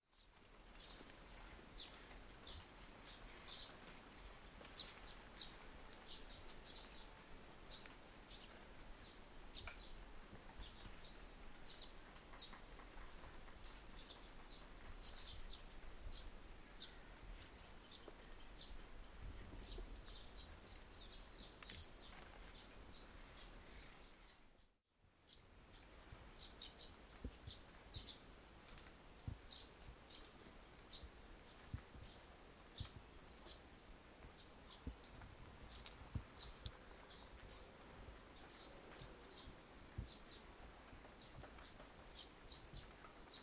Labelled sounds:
Orange-crowned Fairywren (Clytomyias insignis)
- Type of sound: call
- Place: Kumul Lodge trail, Papua New Guinea
- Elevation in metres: 2800
- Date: 2017-08-09 12:30
- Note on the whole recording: Several foraging low in single-species flock, in cloud forest close to lodge. Two cuts taken in quick succession on this track